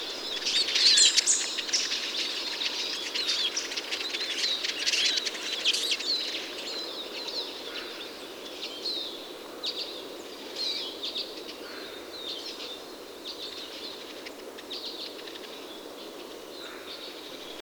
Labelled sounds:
Eurasian Siskin (Spinus spinus)
- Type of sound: call, flight call
- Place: Darsswald, Mecklenburg-Vorpommern, Germany
- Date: 2017-12-31